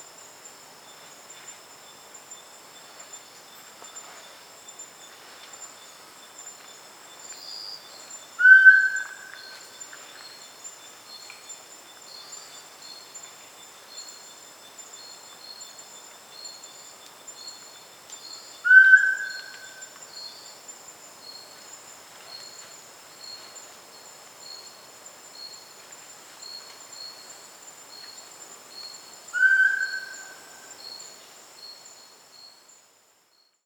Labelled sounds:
Sulawesi Scops Owl (Otus manadensis)
- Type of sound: song